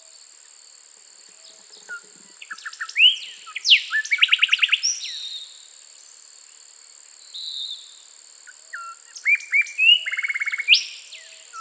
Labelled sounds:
Sinaloa Wren (Thryophilus sinaloa)
- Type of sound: song